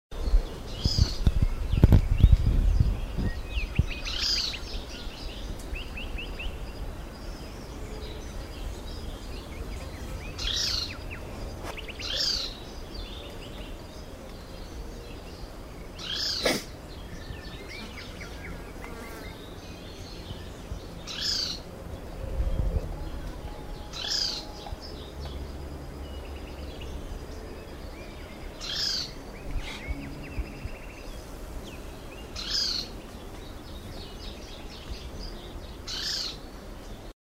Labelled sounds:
Happy Wren (Pheugopedius felix)
- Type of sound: call
- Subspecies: pallidus
- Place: Guadalajara, Guadalajara, Jalisco, Mexico
- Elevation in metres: 1400
- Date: 2015-08-04 10:30